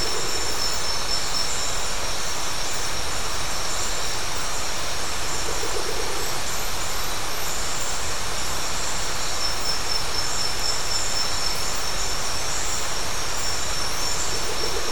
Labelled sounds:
Band-bellied Owl (Pulsatrix melanota)
- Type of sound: song